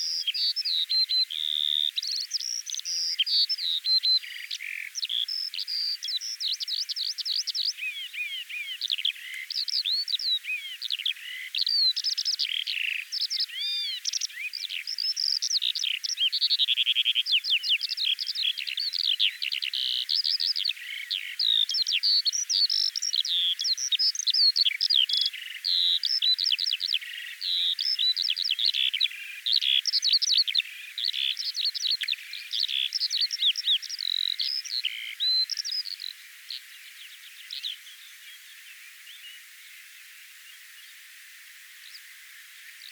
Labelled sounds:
Eurasian Skylark (Alauda arvensis)
- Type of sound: song